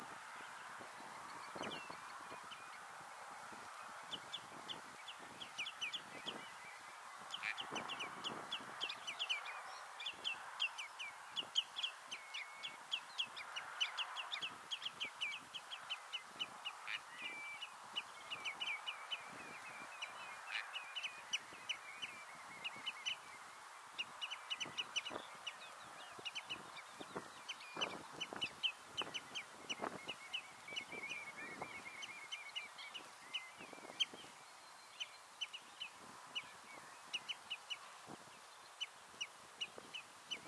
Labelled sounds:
Common Redshank (Tringa totanus)
- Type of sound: alarm call, call, song
- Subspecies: totanus
- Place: Newton Marsh, Fylde, Lancashire, England, United Kingdom
- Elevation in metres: 0
- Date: 2015-06-07 20:40
- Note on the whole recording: Recorded using a Sony HDR-CX105 camcorder. Edited using Audacity; high pass filter